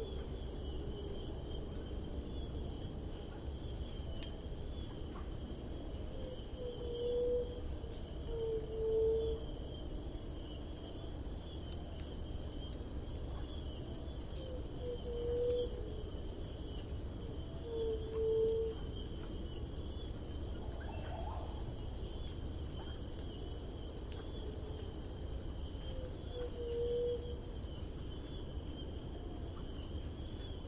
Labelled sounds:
White-tipped Dove (Leptotila verreauxi)
- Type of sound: song